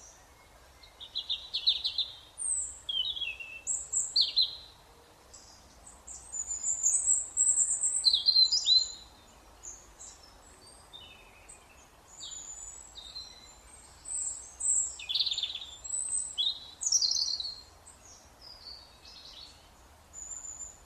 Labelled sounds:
European Robin (Erithacus rubecula)
- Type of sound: song